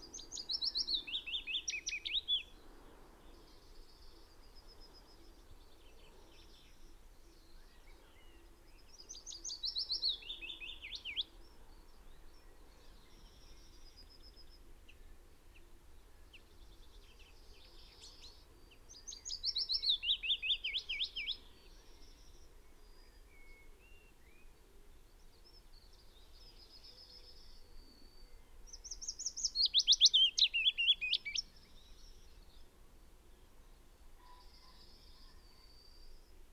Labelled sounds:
Willow Warbler (Phylloscopus trochilus)
- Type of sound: song